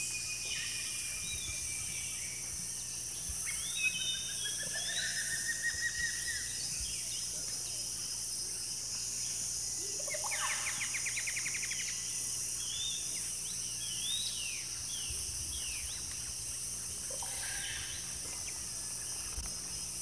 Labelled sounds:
Dugand's Antwren (Herpsilochmus dugandi)
- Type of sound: song